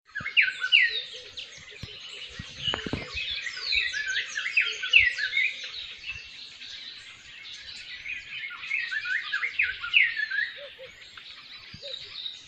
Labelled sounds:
African Hill Babbler (Sylvia abyssinica)
- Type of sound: song
- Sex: male
- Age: adult
- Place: Loitokitok forest near the outward bound school, Kenya
- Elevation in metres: 1800
- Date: 2021-05-12 8:56
- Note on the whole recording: one of the three birds seen calling in tangled vines